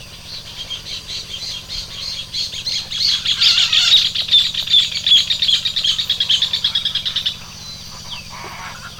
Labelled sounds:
Rufous Hornero (Furnarius rufus)
- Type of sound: duet, song
- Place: Pousada o Pantaneiro, Transpantaneira Hwy., Mato Grosso, Brazil
- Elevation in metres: 110
- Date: 1993-11-18